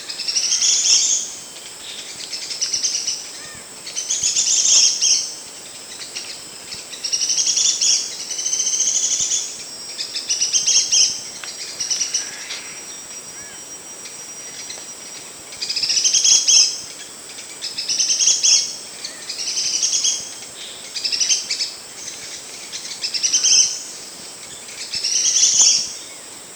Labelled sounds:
Buff-rumped Woodpecker (Meiglyptes tristis)
- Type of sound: call